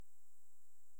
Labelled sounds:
Dark Bush-cricket (Pholidoptera griseoaptera)
- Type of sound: calling song
- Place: Vaals, Vijlen, Groenenweg, Netherlands
- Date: 2017-09-17 07:00